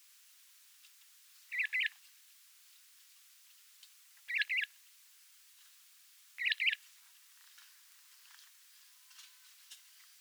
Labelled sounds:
Crissal Thrasher (Toxostoma crissale)
- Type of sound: call